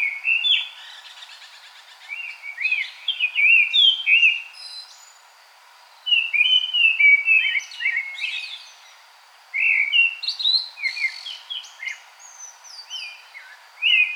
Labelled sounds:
Grey-winged Blackbird (Turdus boulboul)
- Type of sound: dawn song